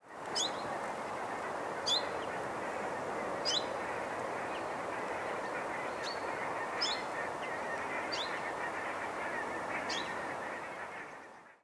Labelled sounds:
Common Chiffchaff (Phylloscopus collybita)
- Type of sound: call
- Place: Vartiokylänlahti, Helsinki, Uusimaa, Finland
- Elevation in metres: 0
- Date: 2019-09-26 08:00